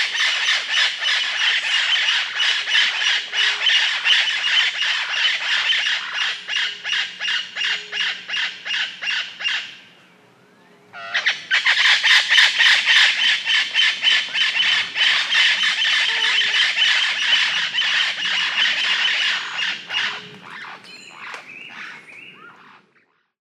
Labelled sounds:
Scaly-headed Parrot (Pionus maximiliani)